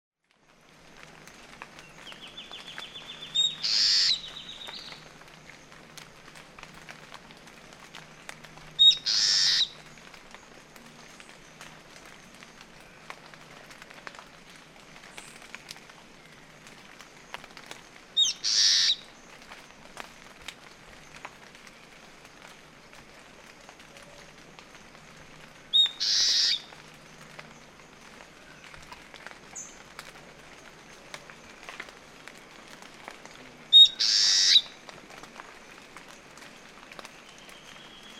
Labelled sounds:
Ochre-rumped Antbird (Drymophila ochropyga)
- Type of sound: song
- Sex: male
- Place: Salesópolis, São Paulo, Brazil
- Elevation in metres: 1200
- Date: 2016-10-31 07:00
- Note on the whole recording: Forte neblina